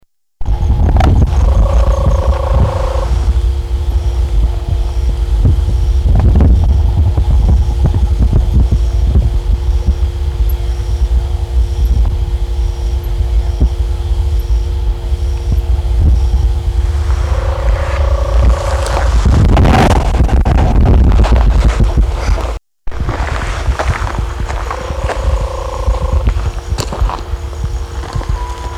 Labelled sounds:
West Peruvian Screech Owl (Megascops roboratus)
- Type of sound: song
- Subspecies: roboratus
- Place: Peru Tamborapa, Cajamarca, Peru
- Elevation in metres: 795
- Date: 2007-10-04 04:55